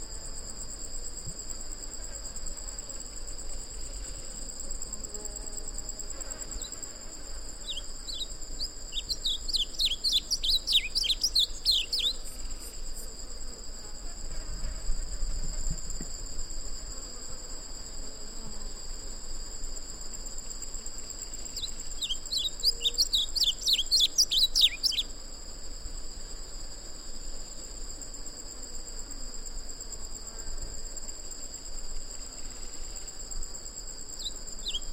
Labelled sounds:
Varied Bunting (Passerina versicolor)
- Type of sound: song